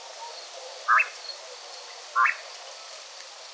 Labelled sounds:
European Nightjar (Caprimulgus europaeus)
- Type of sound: call
- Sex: male
- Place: Arrondissement de Pontivy (near Campénéac), Morbihan, Bretagne, France
- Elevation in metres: 190
- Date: 2021-07-03